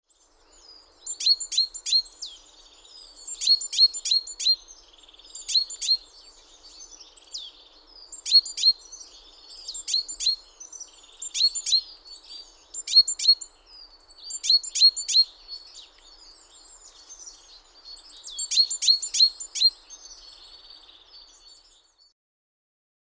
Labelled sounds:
Great Tit (Parus major)
- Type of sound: call
- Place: Gmina Lipowiec Kościelny, mławski, mazowieckie, Poland
- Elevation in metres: 170
- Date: 2017-03-08 08:30